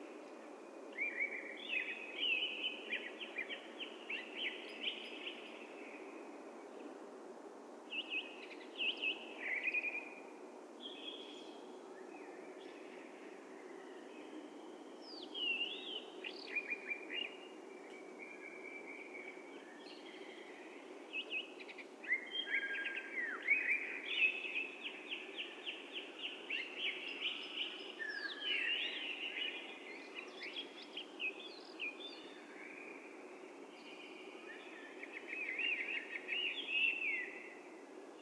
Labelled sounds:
Chinese Blackbird (Turdus mandarinus)
- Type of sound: dawn song